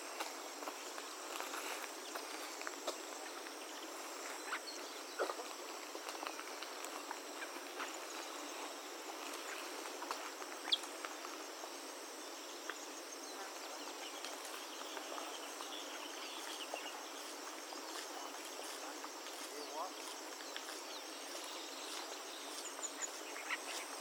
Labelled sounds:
Madagascar Starling (Hartlaubius auratus)
- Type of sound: song